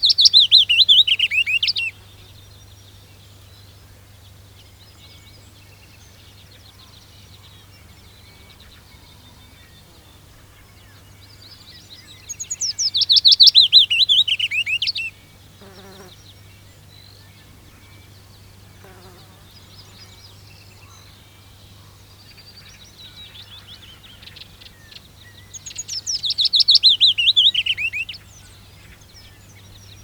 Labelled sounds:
Willow Warbler (Phylloscopus trochilus)
- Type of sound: song